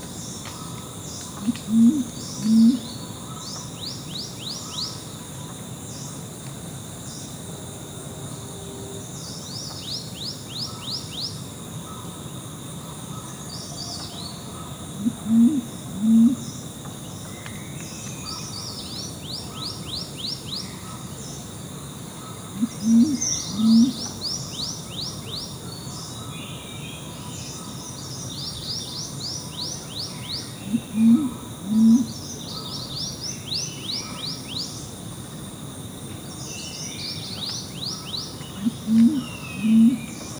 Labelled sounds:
Mountain Imperial Pigeon (Ducula badia)
- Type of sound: song